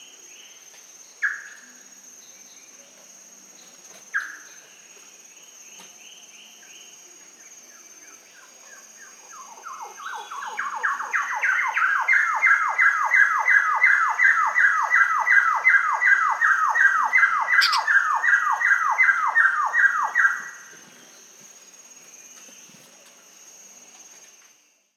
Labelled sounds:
Giant Honeyeater (Gymnomyza brunneirostris)
- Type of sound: song
- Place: Pipeline track, Colo y Suva, Viti Levu, Fiji
- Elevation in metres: 200
- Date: 2017-04-02 08:00
- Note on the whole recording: Typical softer calls leading into loud song